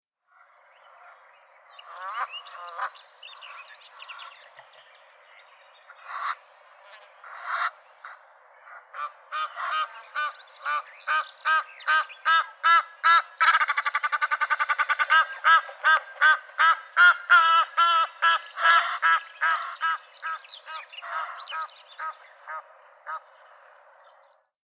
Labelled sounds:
Egyptian Goose (Alopochen aegyptiaca)
- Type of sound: call
- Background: (Achtergrond: Tuinfluiter)
- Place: Woumen, West-Vlaanderen, Belgium
- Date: 2007-04-29 11:10
- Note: A couple, both birds vocalizing